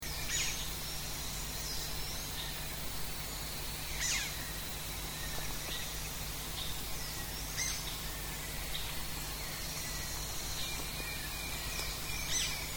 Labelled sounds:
Black-throated Grosbeak (Saltator fuliginosus)
- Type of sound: call
- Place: Parque do Zizo, Sao Paulo State, Brazil
- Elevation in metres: 630
- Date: 2005-11-24 7:00
- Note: Certainty: 99%. Not seen. Woodpecker-like calls